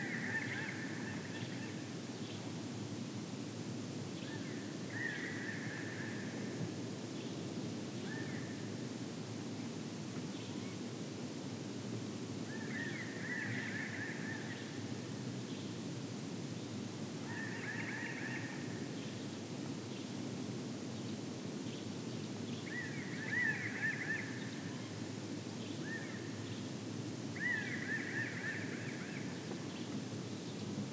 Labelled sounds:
Pinyon Jay (Gymnorhinus cyanocephalus)
- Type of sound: song